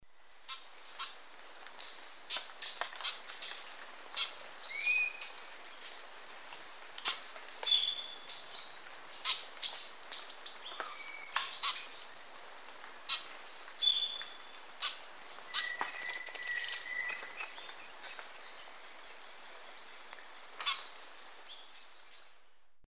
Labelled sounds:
Yellow-throated Bush Tanager (Chlorospingus flavigularis)
- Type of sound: call
- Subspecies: marginatus
- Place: El Oro: upper Buenaventura reserve, Ecuador
- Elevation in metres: 950